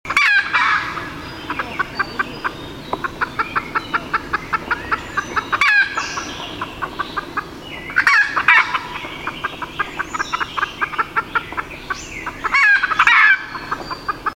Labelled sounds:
Red Junglefowl (Gallus gallus)
- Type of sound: call
- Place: jim corbett national park, India
- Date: 2012-05-16
- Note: 2 adult male fighting